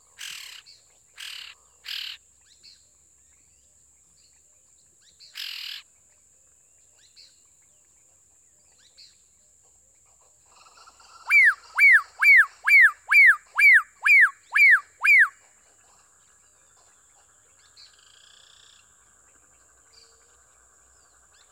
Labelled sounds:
Black-capped Donacobius (Donacobius atricapilla)